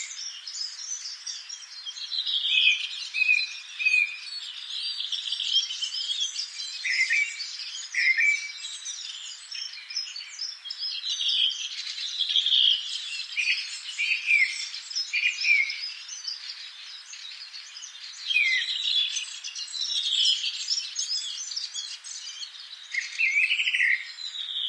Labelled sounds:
Song Thrush (Turdus philomelos)
- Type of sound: song